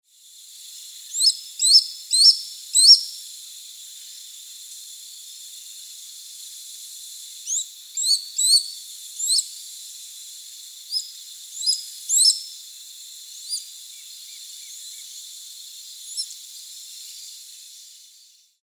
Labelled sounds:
Swallow-tailed Kite (Elanoides forficatus)
- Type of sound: song
- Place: Estancia Golondrina, Canindeyu, Paraguay
- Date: 2000-10-08